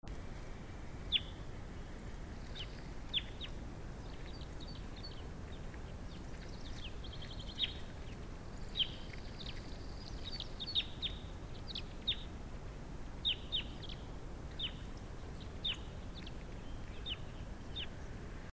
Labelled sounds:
Red Crossbill (Loxia curvirostra)
- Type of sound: Call
- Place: west of Thorp, WA, United States
- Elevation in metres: 791
- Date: 2009-05-02 10:22
- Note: Type 2